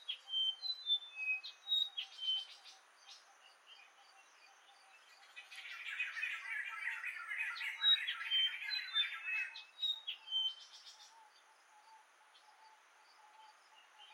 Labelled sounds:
Yellow-throated Leaflove (Atimastillas flavicollis)
- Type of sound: song